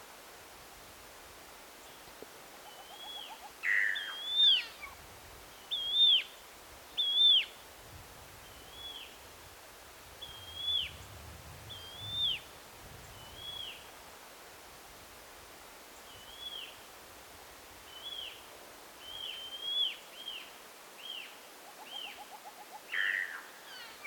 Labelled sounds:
Solitary Cacique (Cacicus solitarius)
- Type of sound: song
- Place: near entrance Missiones ), Cordillera, Santa Cruz Department, Bolivia
- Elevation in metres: 440
- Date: 2022-05-27 07:36